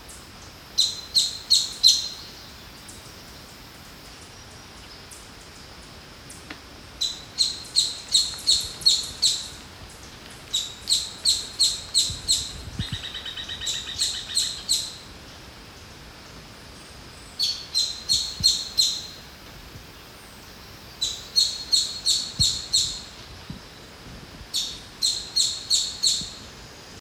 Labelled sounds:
Streak-capped Treehunter (Thripadectes virgaticeps)
- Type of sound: song